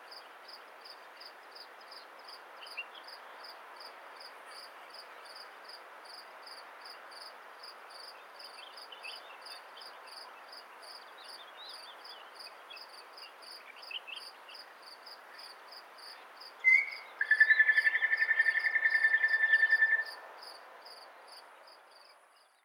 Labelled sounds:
Savile's Bustard (Lophotis savilei)
- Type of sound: song